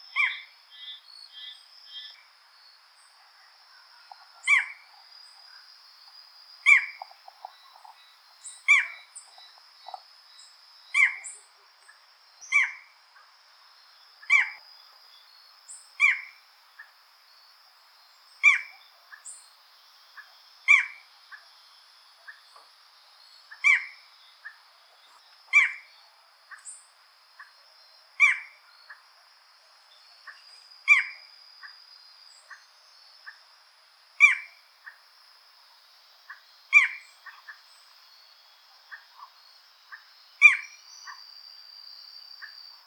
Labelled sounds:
Barred Forest Falcon (Micrastur ruficollis)
- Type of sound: song